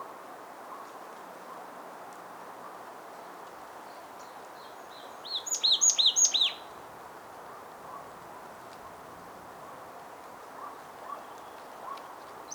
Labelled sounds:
Marsh Tit (Poecile palustris)